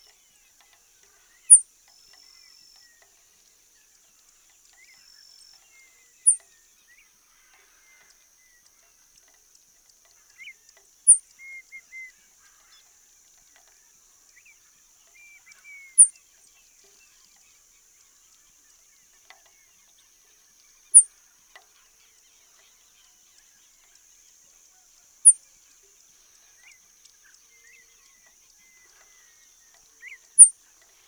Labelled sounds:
Black-masked Finch (Coryphaspiza melanotis)
- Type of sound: call